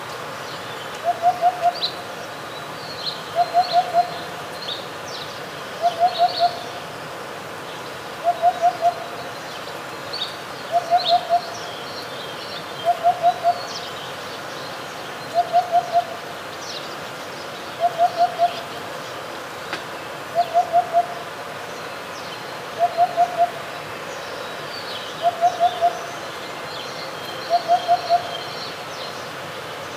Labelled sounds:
Eurasian Hoopoe (Upupa epops)
- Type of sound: song
- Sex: male
- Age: adult
- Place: Montpellier, Hérault, Occitanie, France
- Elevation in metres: 40
- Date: 2024-04-07 07:55